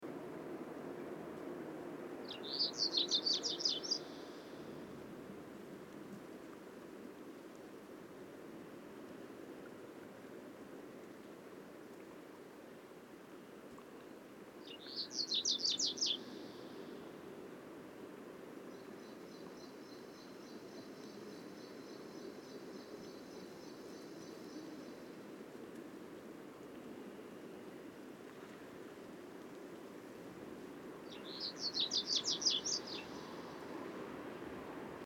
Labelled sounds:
Striolated Bunting (Emberiza striolata)
- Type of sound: song
- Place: Wadi Shab, Oman
- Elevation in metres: 50
- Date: 2010-02-10 11:45
- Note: bird hardly seen, high of the walls of this beautiful Wadi, often behind rocks